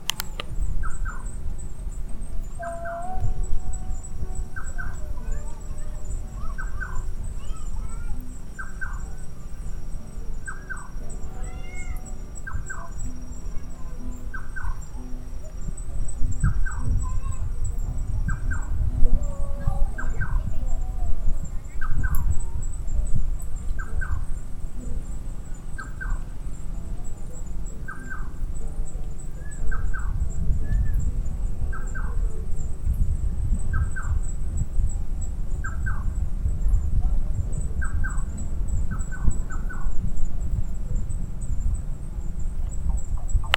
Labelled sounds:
Philippine Nightjar (Caprimulgus manillensis)
- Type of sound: call
- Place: Dinigat Island, Philippines
- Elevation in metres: 5
- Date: 2018-05-24 18:00